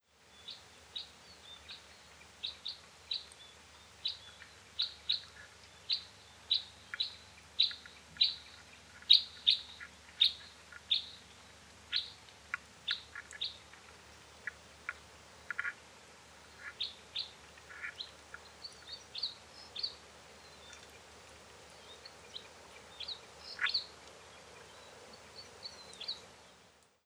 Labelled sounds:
Red Crossbill (Loxia curvirostra)
- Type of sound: flight call, song
- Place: Degersjön, Umeå Municipality, Västerbottens län, Sweden
- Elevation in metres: 50
- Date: 2022-03-23 05:30